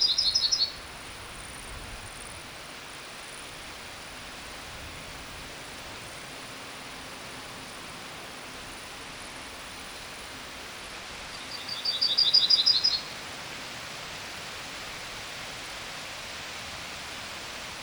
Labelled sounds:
Yellowhammer (Emberiza citrinella)
- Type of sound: song